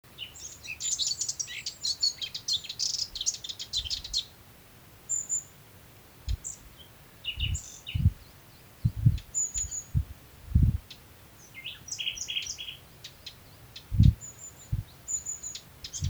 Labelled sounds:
Eastern Subalpine Warbler (Curruca cantillans)
- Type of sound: call, song
- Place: Cavez, Cabeceiras de Basto, Braga, Portugal
- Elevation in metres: 400
- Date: 2018-04-28 09:30